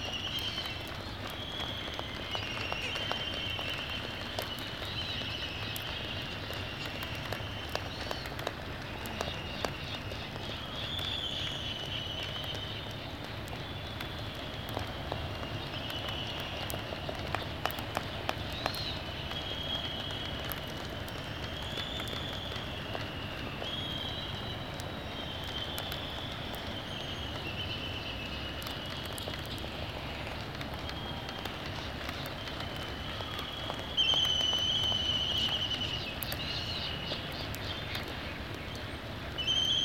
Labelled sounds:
Laysan Albatross (Phoebastria immutabilis)